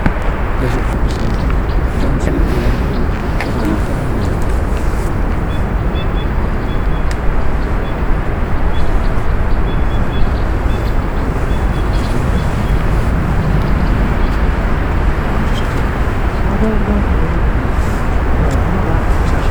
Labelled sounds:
Two-barred Crossbill (Loxia leucoptera)
- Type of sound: call
- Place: Broomhead Reservoir, South Yorkshire, England, United Kingdom
- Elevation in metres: 260
- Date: 2014-01-03 11:00